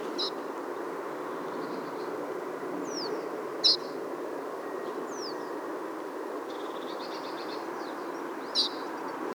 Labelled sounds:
Common Reed Bunting (Emberiza schoeniclus)
- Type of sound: call, flight call
- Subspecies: schoeniclus
- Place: Werbeliner See, Sachsen, Germany
- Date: 2017-09-22